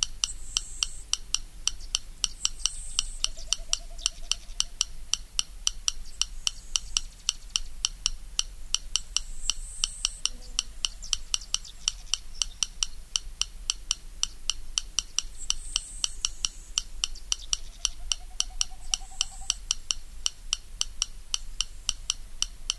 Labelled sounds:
Yellow Rail (Coturnicops noveboracensis)
- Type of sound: song